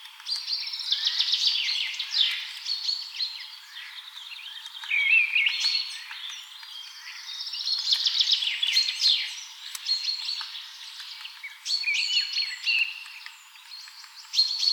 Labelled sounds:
Mistle Thrush (Turdus viscivorus)
- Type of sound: song